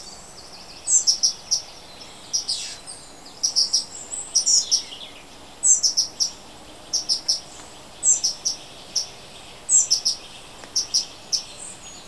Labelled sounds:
Spotted Flycatcher (Muscicapa striata)
- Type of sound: alarm call